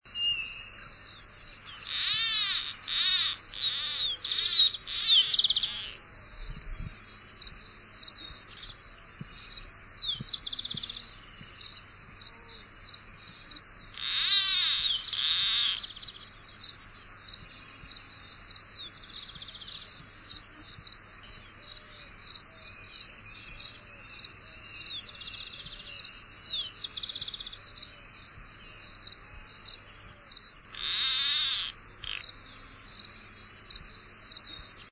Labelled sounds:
White-tipped Plantcutter (Phytotoma rutila)
- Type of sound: call, song
- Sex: male
- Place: Arroyo Sanquilcó, west of Puán, Buenos Aires. Coordinates -38.45, -63.25, Argentina
- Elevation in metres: 240
- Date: 1999-12-12 07:30
- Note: Calls or songs of a perched male plantcutter. Found in open, native thorn woodland and scrub. Plant genera included Prosopis and Jodina